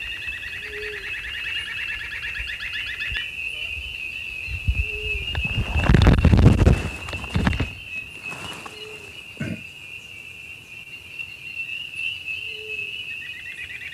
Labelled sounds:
Black-banded Woodcreeper (Dendrocolaptes picumnus)
- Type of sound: song